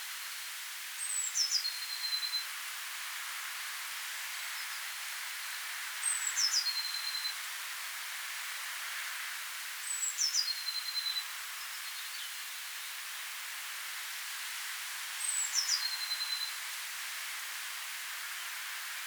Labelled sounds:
Eurasian Blue Tit (Cyanistes caeruleus)
- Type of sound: song